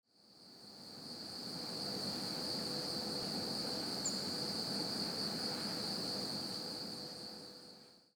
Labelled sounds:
Olive-backed Pipit (Anthus hodgsoni)
- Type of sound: call, nocturnal flight call
- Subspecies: hodgsoni
- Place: Tianlin Community, Shanghai, China
- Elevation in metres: 0
- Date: 2022-09-30 04:46